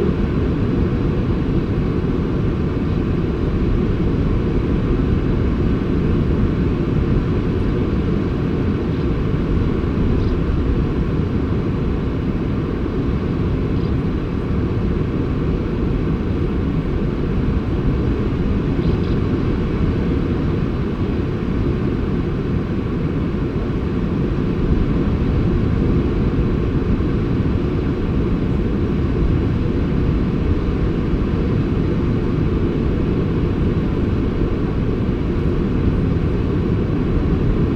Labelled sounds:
Sand Martin (Riparia riparia)